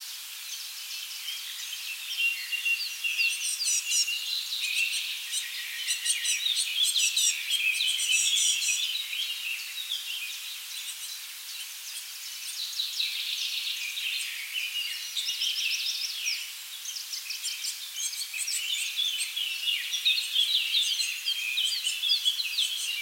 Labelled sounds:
Eurasian Blue Tit (Cyanistes caeruleus)
- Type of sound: call
- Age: juvenile
- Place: Siebentischwald, Augsburg, Bavarian Swabia, Bavaria, Germany
- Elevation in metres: 500
- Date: 2014-06-06 06:30